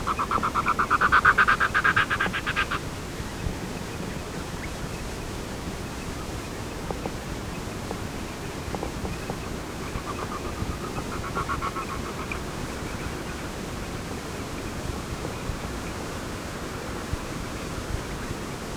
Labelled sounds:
Noble Snipe (Gallinago nobilis)